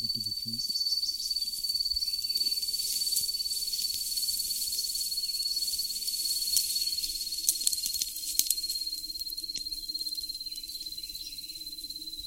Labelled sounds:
Yellow-bellied Bush Warbler (Horornis acanthizoides)
- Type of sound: song